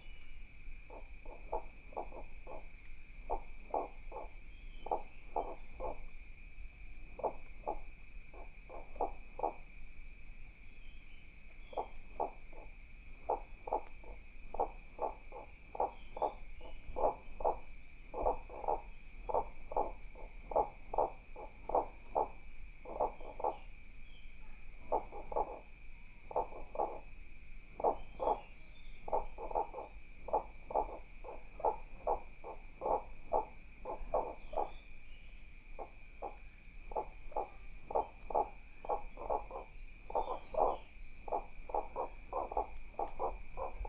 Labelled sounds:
Rote Boobook (Ninox rotiensis)
- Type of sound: song